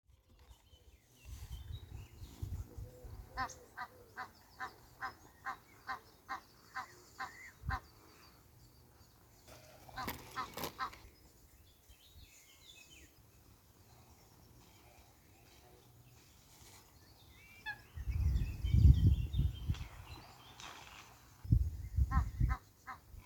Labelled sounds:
Egyptian Goose (Alopochen aegyptiaca)
- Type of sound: alarm call, call
- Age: adult
- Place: Godshill, Isle of Wight, England, United Kingdom
- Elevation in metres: 30
- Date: 2022-06-14 11:00